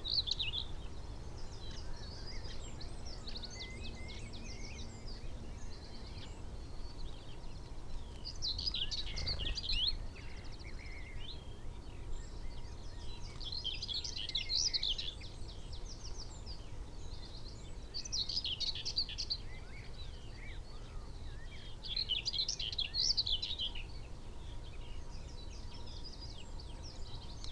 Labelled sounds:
Common Chiffchaff (Phylloscopus collybita)
- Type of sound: call